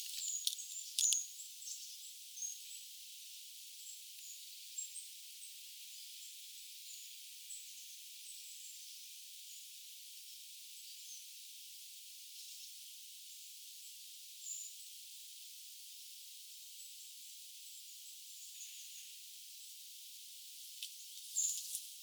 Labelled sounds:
Eurasian Blue Tit (Cyanistes caeruleus)
- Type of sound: alarm call, call
- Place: BKH -augsburg ..station E1, Germany
- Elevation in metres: 480
- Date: 2016-08-29 08:00